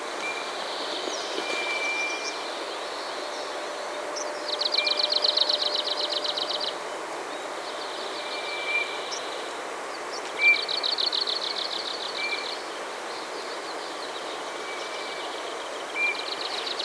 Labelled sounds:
Eurasian Bullfinch (Pyrrhula pyrrhula)
- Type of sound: call
- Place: Slyudyansky District, Irkutskaya oblast, Russian Federation
- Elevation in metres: 500
- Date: 2019-06-26 05:00